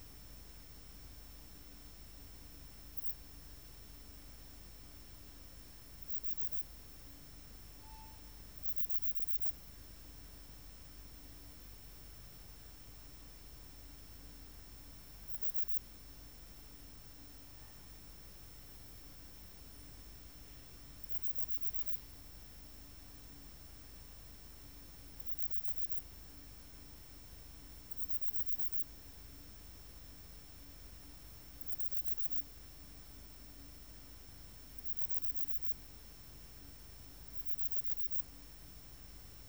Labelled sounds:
Pygmy Saddle Bush-cricket (Ephippiger ruffoi)
- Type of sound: calling song
- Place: L'Aqulia, Gran Sasso: Campo Imperatore, Rif. Fonte Vetica, Italy
- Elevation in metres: 1650
- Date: 1996-09-10